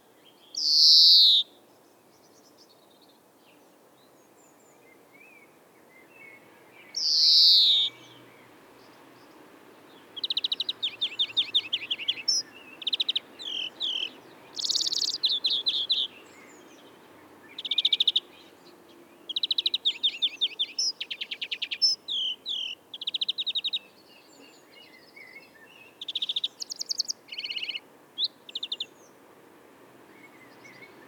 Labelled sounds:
European Greenfinch (Chloris chloris)
- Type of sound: song